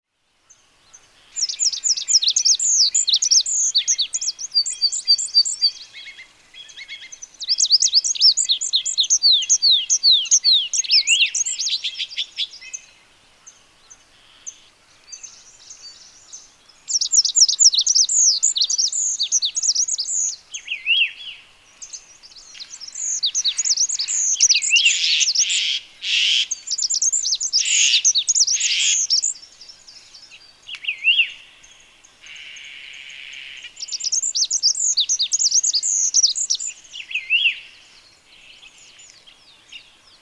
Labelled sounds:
Olive-backed Pipit (Anthus hodgsoni)